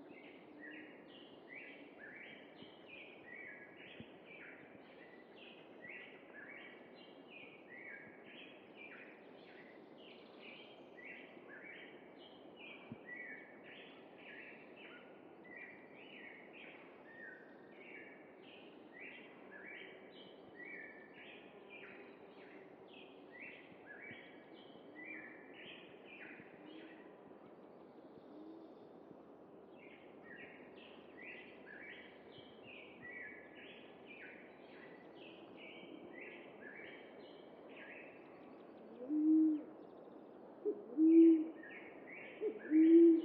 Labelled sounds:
Band-tailed Pigeon (Patagioenas fasciata)
- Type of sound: song